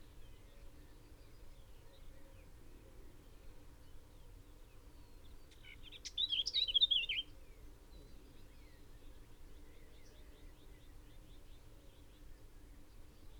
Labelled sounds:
Lesser Whitethroat (Curruca curruca)
- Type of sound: song